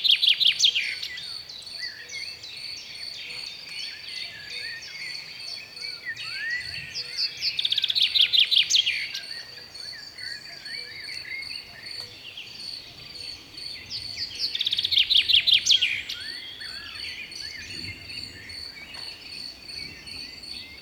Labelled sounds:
Common Chaffinch (Fringilla coelebs)
- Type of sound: song